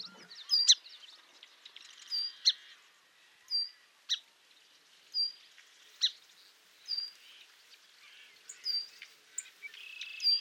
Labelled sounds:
Song Sparrow (Melospiza melodia)
- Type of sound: call